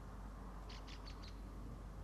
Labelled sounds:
Ring Ouzel (Turdus torquatus)
- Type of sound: nocturnal flight call
- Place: Great Britain (near Malmesbury), Wiltshire, England, United Kingdom
- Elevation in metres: 80
- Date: 2021-10-10 21:33